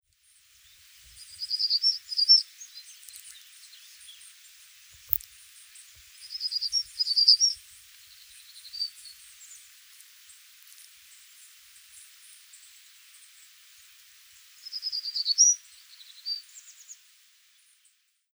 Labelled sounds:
Hermit Warbler (Setophaga occidentalis)
- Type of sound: song
- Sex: male
- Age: adult
- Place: Tilden Regional Parks Botanic Gardens (near Berkeley), Contra Costa County, California, United States
- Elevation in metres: 280
- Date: 2022-05-03 11:30
- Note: Migrant. Within deep shade under botanic garden coniferous trees. Watched it as it sang. Recorded with iPhone Lossless. High pass filter, noise removal and amplified